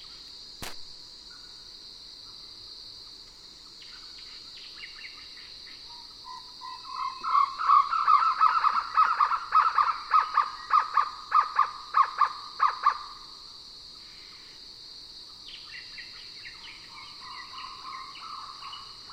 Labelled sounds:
Jungle Owlet (Glaucidium radiatum)
- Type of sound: call